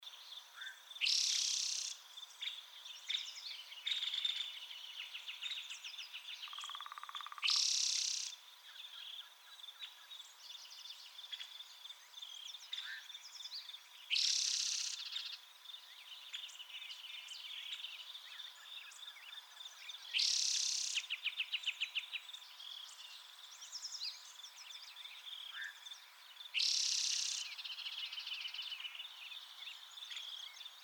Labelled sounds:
Spotted Towhee (Pipilo maculatus)
- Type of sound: song
- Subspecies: megalonyx
- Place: Sweetwater River, SDNWR, San Diego County, United States
- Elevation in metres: 100
- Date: 2001-05-13 07:00